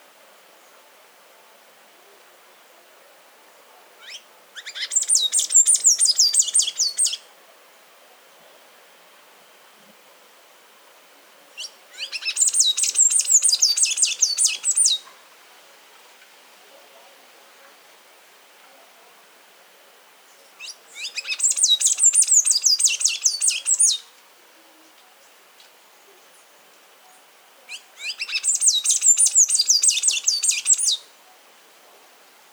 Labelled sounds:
Palm Tanager (Thraupis palmarum)
- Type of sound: song